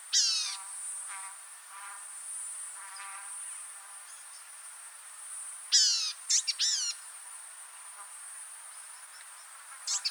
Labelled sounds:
Blue-grey Gnatcatcher (Polioptila caerulea)